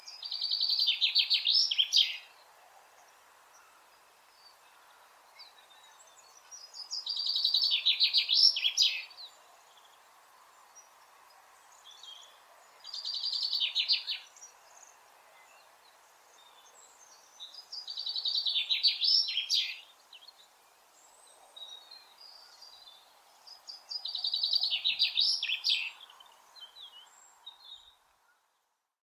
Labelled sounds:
Common Chaffinch (Fringilla coelebs)
- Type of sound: song
- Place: Margem do Rio Minho, Vila Nova de Cerveira, Viana do Castelo, Portugal
- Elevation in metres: 0
- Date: 2023-05-27 11:22